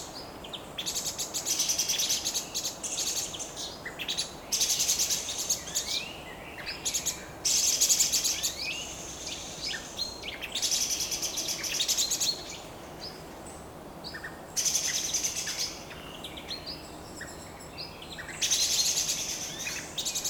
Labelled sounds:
Song Thrush (Turdus philomelos)
- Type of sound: alarm call